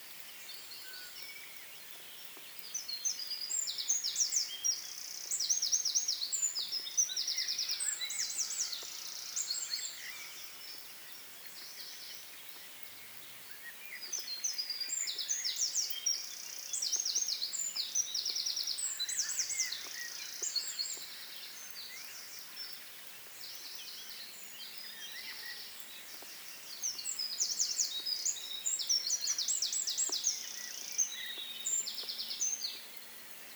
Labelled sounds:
Eurasian Wren (Troglodytes troglodytes)
- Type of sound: song